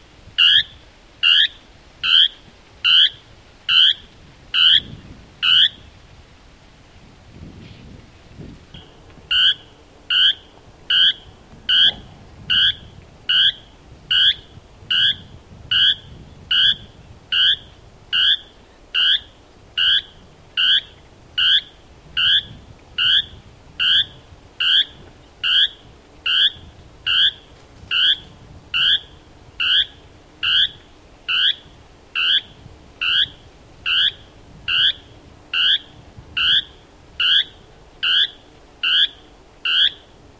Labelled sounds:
Dusky Tapaculo (Scytalopus fuscus)
- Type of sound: call